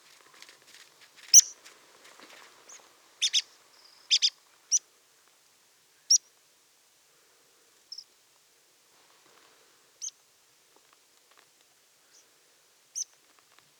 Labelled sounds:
Water Pipit (Anthus spinoletta)
- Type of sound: call, flight call, in flight then on ground
- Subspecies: blakistoni
- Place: Chandmani, Khovd, Mongolia
- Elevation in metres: 3400
- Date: 2022-08-28 10:00